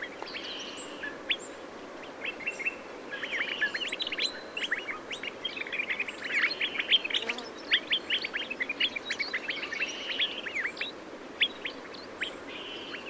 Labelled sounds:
Arabian Golden-winged Grosbeak (Rhynchostruthus percivali)